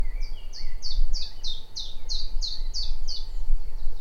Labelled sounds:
Common Chiffchaff (Phylloscopus collybita)
- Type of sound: aberrant, song
- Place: Dragositschacher Bucht, Villach-Land, Kärnten, Austria
- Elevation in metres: 460
- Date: 2020-05-21 19:40